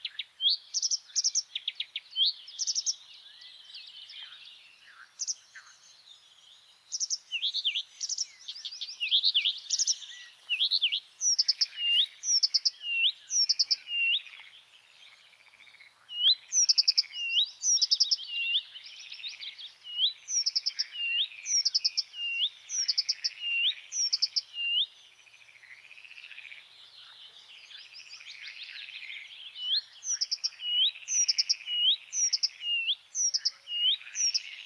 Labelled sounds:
Blyth's Reed Warbler (Acrocephalus dumetorum)